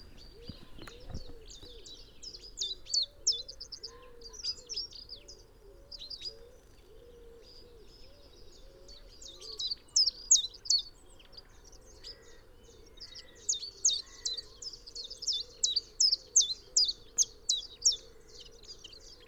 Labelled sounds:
Common Chiffchaff (Phylloscopus collybita)
- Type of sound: song
- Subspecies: collybita
- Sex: male
- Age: adult
- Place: Ryedale District (near West Lutton), North Yorkshire, England, United Kingdom
- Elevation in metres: 90
- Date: 2022-03-26 06:52